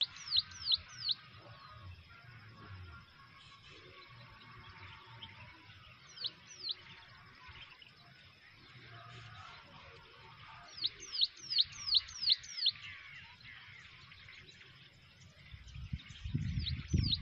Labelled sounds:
Golden-breasted Bunting (Emberiza flaviventris)
- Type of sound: song
- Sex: male
- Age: adult
- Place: Mandegee farm, oloitoktok, Kenya
- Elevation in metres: 1500
- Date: 2020-11-08 9:14